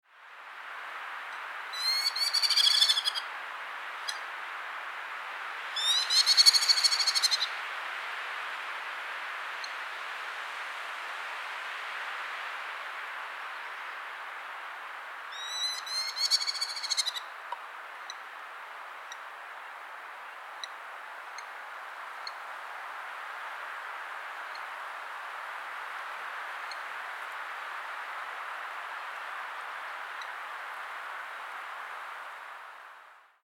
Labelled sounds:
Merlin (Falco columbarius)
- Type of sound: call
- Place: Bear Head Lake State Park, St. Louis, Minnesota, United States
- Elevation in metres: 450
- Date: 2012-05-19 12:00
- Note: A pair chasing eachother through large pine trees on an open picnic area along the lake. Quite windy. Recorded in exactly the same location as XC77877, but a year later. Possibly the same pair?